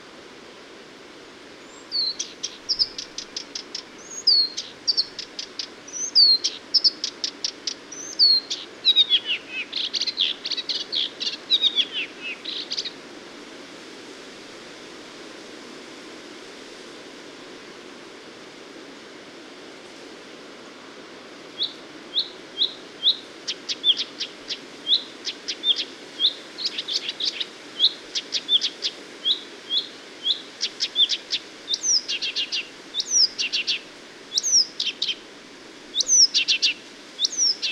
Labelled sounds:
Blyth's Reed Warbler (Acrocephalus dumetorum)
- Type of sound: song
- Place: Grästorp Municipality, Västra Götalands län, Sweden
- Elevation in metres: 50
- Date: 2017-06-27 08:40